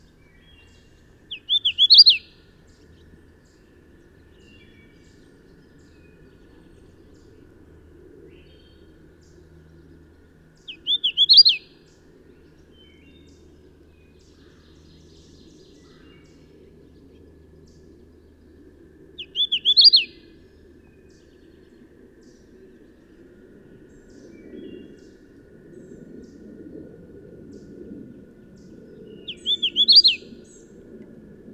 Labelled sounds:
Hooded Warbler (Setophaga citrina)
- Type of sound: song
- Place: Kettle Moraine State Park, South Unit, Waukesha Co., Wisconsin, United States
- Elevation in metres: 270
- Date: 2010-05-02 10:00